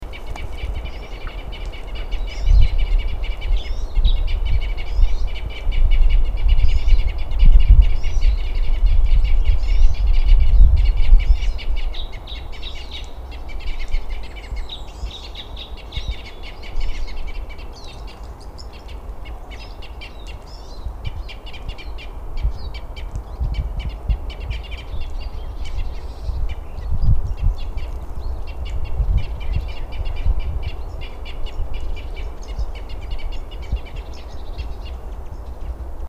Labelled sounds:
Red Crossbill (Loxia curvirostra)
- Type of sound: call
- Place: Acres Down site2, United Kingdom
- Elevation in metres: 85
- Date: 2012-01-28 13:15